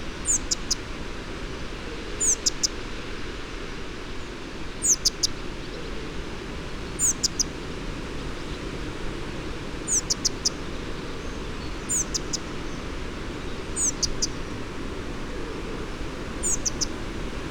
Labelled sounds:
Spotted Flycatcher (Muscicapa striata)
- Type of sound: song